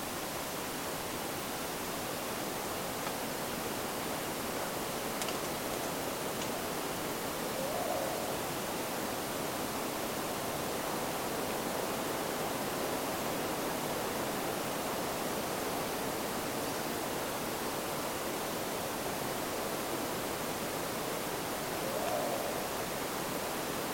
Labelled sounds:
African Wood Owl (Strix woodfordii)
- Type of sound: call